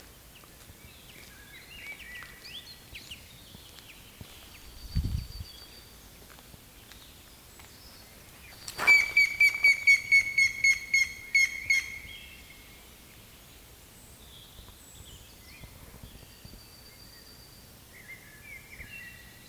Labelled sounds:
Grey-headed Woodpecker (Picus canus)
- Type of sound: song